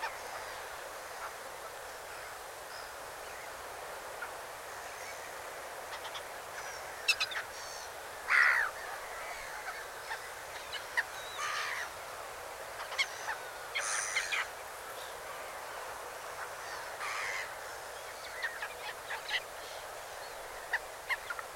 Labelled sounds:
Black-headed Gull (Chroicocephalus ridibundus)